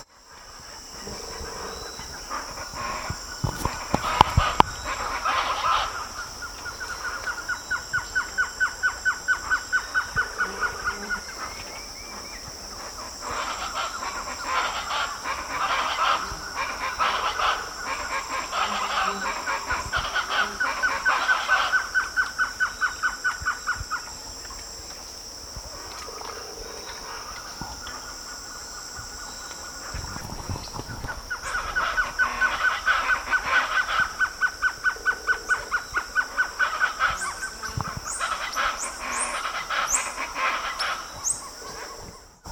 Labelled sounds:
Chaco Chachalaca (Ortalis canicollis)
- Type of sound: song
- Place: Pantanal Wildlife Center, MT, Brazil
- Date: 2010-09-12 09:00